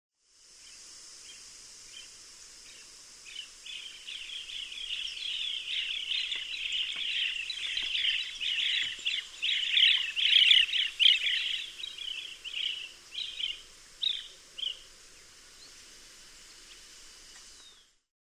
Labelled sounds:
White-throated Bee-eater (Merops albicollis)
- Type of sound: call
- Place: Kakum National Park, Ghana
- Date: 2022-03-22 17:00